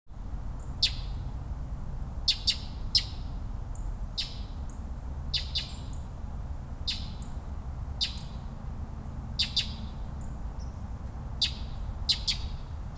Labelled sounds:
Northern Mockingbird (Mimus polyglottos)
- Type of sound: call
- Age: adult
- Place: West Haven, New Haven County, Connecticut, United States
- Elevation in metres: 40
- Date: 2023-01-02 16:50